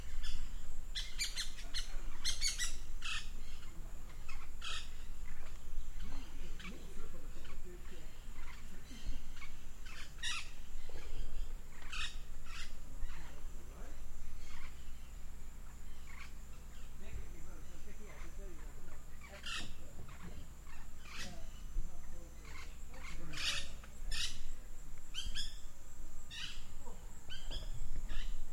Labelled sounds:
Painted Parakeet (Pyrrhura picta)
- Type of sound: song
- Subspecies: picta
- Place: Rewa, Guyana
- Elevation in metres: 100
- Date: 2010-03-17 16:14
- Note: natural vocalization, Red-necked Woodpecker double-knock